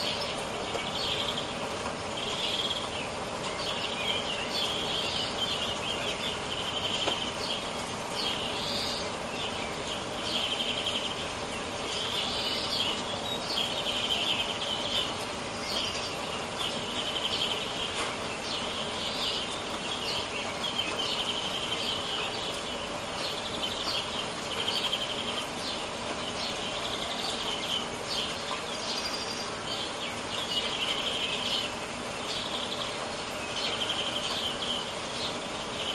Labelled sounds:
Song Thrush (Turdus philomelos)
- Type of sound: song